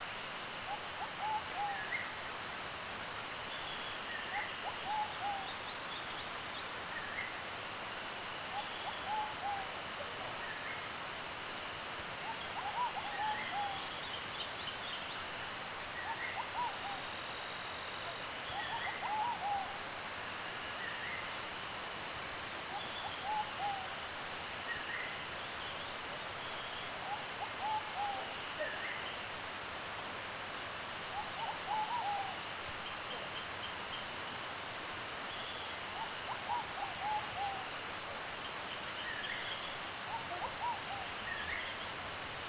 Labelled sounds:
Blue-winged Mountain Tanager (Anisognathus somptuosus)
- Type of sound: call
- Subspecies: antioquiae
- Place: Antioquia, Municipio de Yarumal, Vereda Corcovado, carretera entre el Alto de Ventanas y el Cedro, Finca Villa Nueva., Colombia
- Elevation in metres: 2100
- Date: 2013-05-24 06:23
- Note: Regrabación de OHMYA _0514. Borde de bosque..Reference:OHMYA _0516